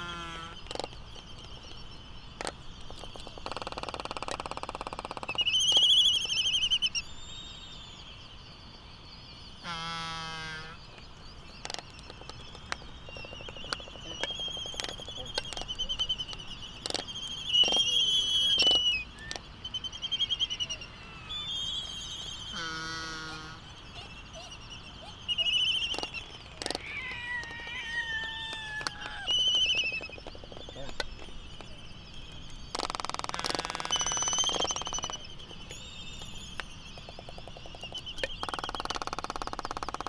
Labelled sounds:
Laysan Albatross (Phoebastria immutabilis)
- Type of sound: call